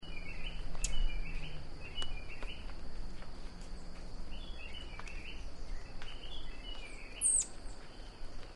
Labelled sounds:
Golden Tanager (Tangara arthus)
- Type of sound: call
- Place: Yellow House trail, Mindo, Pichincha, Ecuador
- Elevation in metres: 1300
- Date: 2011-04-16 07:33
- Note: contact notes. Listen for very brief 'tsip' notes in foreground, given twice